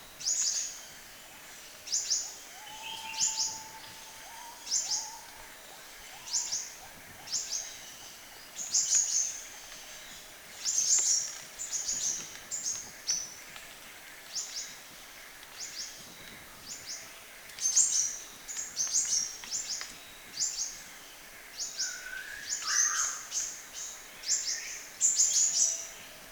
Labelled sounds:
Crimson Sunbird (Aethopyga siparaja)
- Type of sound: song